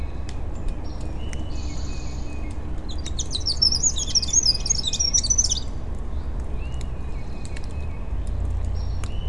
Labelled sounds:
Winter Wren (Troglodytes hiemalis)
- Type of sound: call
- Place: Asheville, Buncombe County, North Carolina, United States
- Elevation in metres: 750
- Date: 2021-02-15 07:00
- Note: This audio was recorded with an Automatic Recorder Wildlife Acoustics SM4